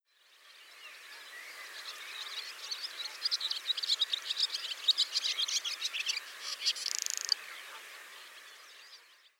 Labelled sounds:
Barn Swallow (Hirundo rustica)
- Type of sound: song
- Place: Breskens, Telpost, Netherlands
- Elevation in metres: 10
- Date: 2021-05-09 06:30